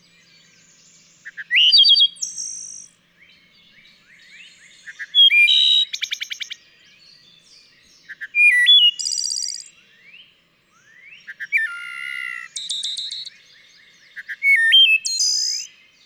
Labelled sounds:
Wood Thrush (Hylocichla mustelina)
- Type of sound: dawn song